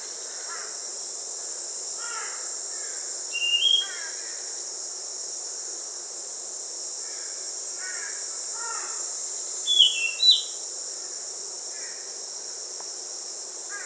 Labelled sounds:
Ryukyu Flycatcher (Ficedula owstoni)
- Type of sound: song